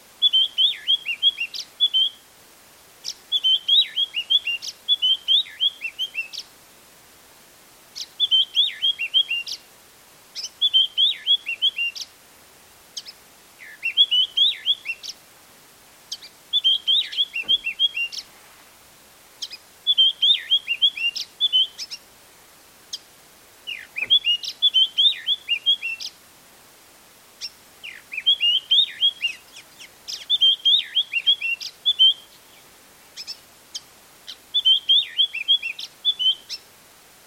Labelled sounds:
White-browed Scrub Robin (Cercotrichas leucophrys)
- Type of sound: song
- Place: Graaff-Reinet, Western District, Eastern Cape, South Africa
- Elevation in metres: 1200
- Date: 2017-08-14 09:00